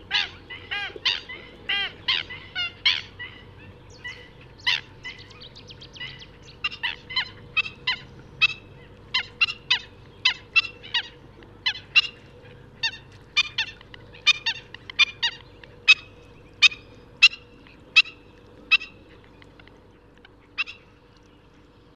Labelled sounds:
Black-winged Stilt (Himantopus himantopus)
- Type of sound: call